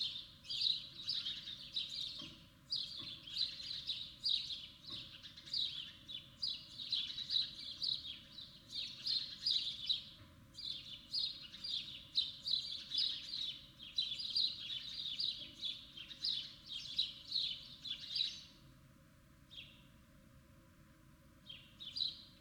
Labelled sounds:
House Sparrow (Passer domesticus)